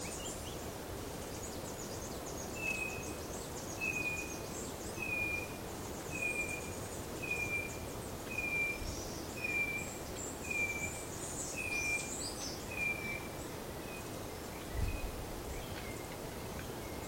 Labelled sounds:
Muisca Antpitta (Grallaria rufula)
- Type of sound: song
- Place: PNN Chingaza, sector Palacio, Colombia
- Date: 2005-07-05 6:17